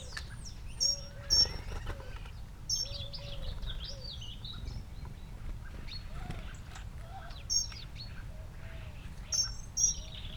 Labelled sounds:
Dunnock (Prunella modularis)
- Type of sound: call
- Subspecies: occidentalis
- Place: Ryedale District, (near Helperthorpe), North Yorkshire, England, United Kingdom
- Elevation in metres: 80
- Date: 2019-12-26 08:44